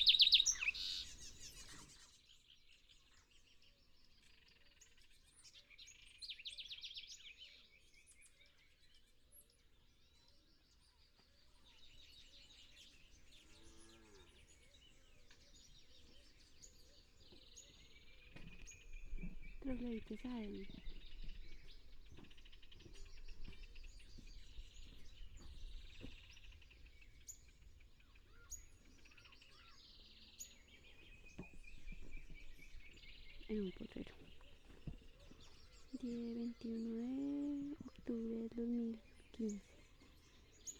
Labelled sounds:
House Wren (Troglodytes aedon)